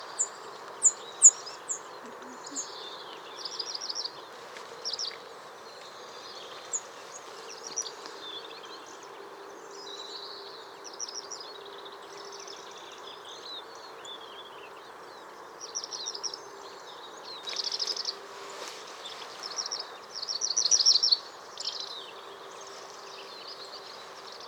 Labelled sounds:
Cirl Bunting (Emberiza cirlus)
- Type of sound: alarm call, call, song, subsong, various calls similar to Rock Bunting
- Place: Forêt Domaniale des Trois Pignons (near Arbonne-la-Forêt), Seine-et-Marne, Île-de-France, France
- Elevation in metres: 70
- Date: 2020-10-10 07:30